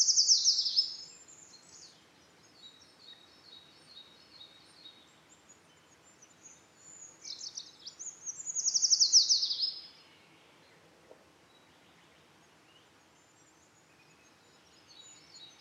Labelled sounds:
Eurasian Treecreeper (Certhia familiaris)
- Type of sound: song